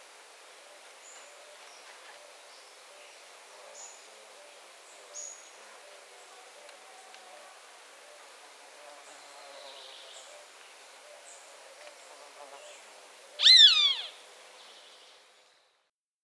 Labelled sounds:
Roadside Hawk (Rupornis magnirostris)
- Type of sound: call